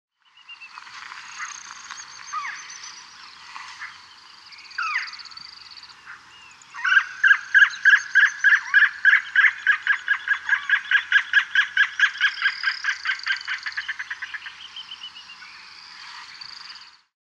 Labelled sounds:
Spot-winged Falconet (Spiziapteryx circumcincta)
- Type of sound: call
- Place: San Jose de las Salinas, Córdoba, Argentina
- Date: 2013-10-11 06:30